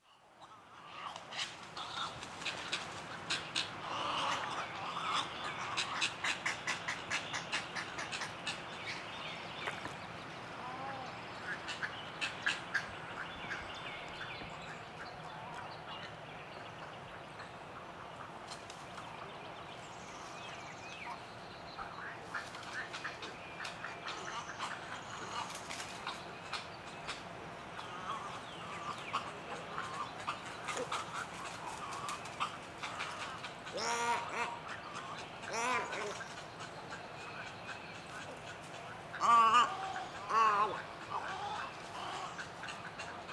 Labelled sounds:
Snowy Egret (Egretta thula)
- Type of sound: alarm call, call
- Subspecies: thula
- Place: Skidaway Island, Chatham County, GA USA, United States
- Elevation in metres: 4
- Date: 2015-05-04 07:30
- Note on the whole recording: Birds at a mixed rookery bordering a water feature. Individuals were jockeying for breeding space. In addition to Great Egrets and Little Blue Herons the rookery had a few Green Herons and Tri-colored Herons as well. I was trying for a characteristic gargling sound of the Snowy on the nest. I applied a light high pass filter trying to rid the recording of an incessant industrial fan - to little avail